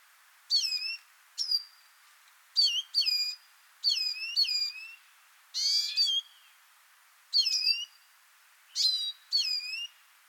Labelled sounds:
Lesser Goldfinch (Spinus psaltria)